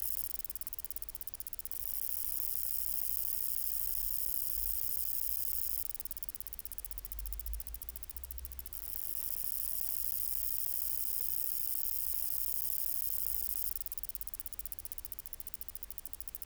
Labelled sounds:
Eurasian meadow katydid (Conocephalus dorsalis)
- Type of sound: calling song